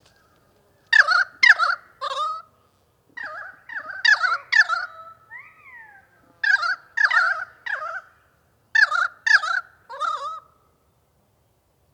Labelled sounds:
Pied Currawong (Strepera graculina)
- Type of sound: call
- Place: Evans Lookout, Blue Mountains City Council, New South Wales, Australia
- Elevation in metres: 950
- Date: 2007-10-24 06:00
- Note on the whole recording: small party